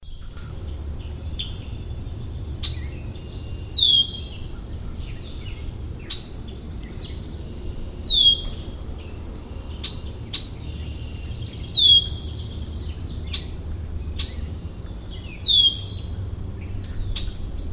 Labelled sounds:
Red-winged Blackbird (Agelaius phoeniceus)
- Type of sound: call
- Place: Millbury, Worcester, Massachusetts, United States
- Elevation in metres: 180
- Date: 2013-06-23 08:00
- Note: Seen in the cat tails in the swamp. No playback